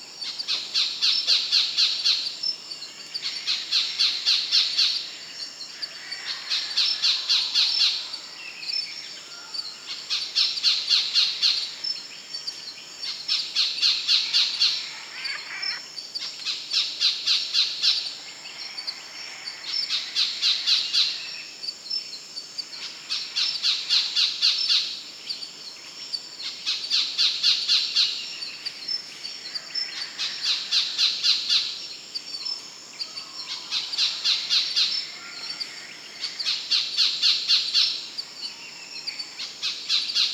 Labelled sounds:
White-faced Robin (Tregellasia leucops)
- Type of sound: song